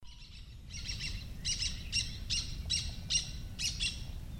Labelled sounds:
Brown-hooded Kingfisher (Halcyon albiventris)
- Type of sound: call
- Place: Port Alfred, Western District, Eastern Cape, South Africa
- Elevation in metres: 60
- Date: 2014-09-01 10:00